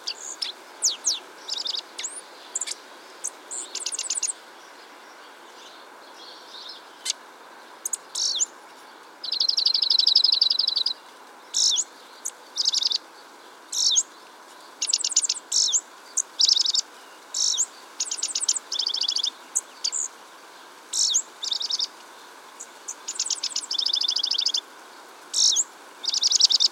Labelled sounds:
Dark-eyed Junco (Junco hyemalis)
- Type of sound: song